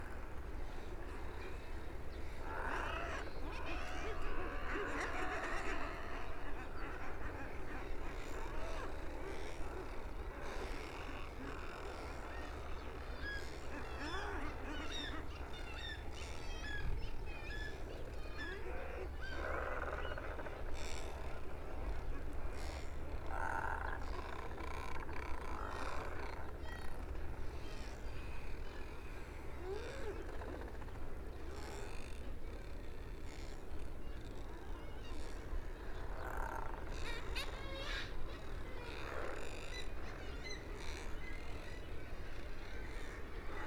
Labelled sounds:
Razorbill (Alca torda)
- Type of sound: call
- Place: Bempton, East Riding of Yorkshire, England, United Kingdom
- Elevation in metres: 70
- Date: 2016-04-10 06:20